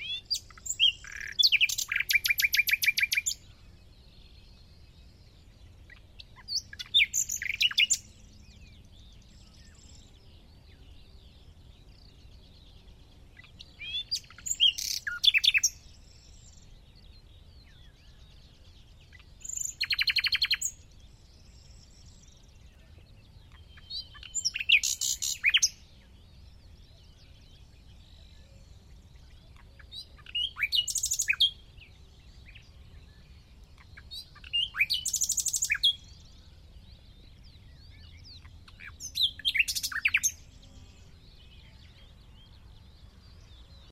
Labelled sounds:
Common Nightingale (Luscinia megarhynchos)
- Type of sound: song